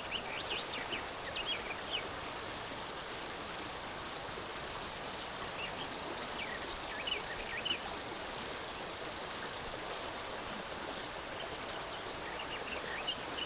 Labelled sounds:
Common Grasshopper Warbler (Locustella naevia)
- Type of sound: song